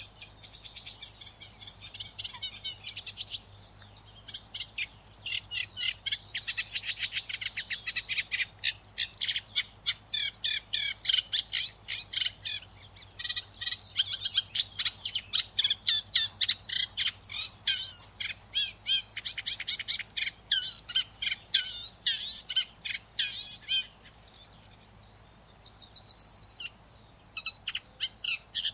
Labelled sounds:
Eurasian Reed Warbler (Acrocephalus scirpaceus)
- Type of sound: song